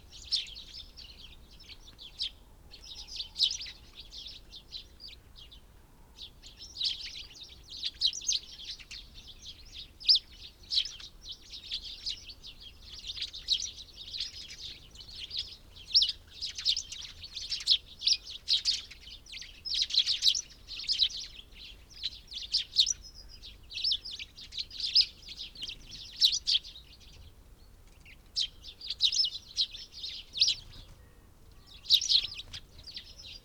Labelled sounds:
Eurasian Tree Sparrow (Passer montanus)
- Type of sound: call